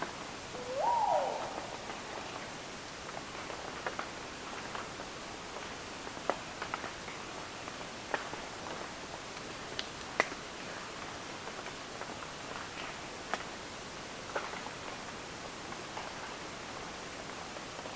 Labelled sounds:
African Wood Owl (Strix woodfordii)
- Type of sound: call
- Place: Dibililo camp, Mafwemiro forest, Mpwapwa, Dodoma Region, Tanzania
- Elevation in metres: 1972
- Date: 2019-06-23 05:42